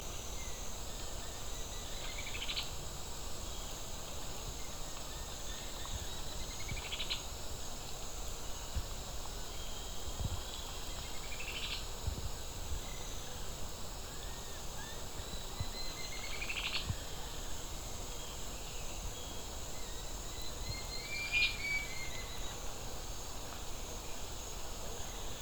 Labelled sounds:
Curve-billed Scythebill (Campylorhamphus procurvoides)
- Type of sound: song
- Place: Presidente Figueiredo area, Amazonas, Brazil
- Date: 2006-07-18 10:00
- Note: ID certainty 100%. (Archiv. tape 392 side A track 9 seq. A)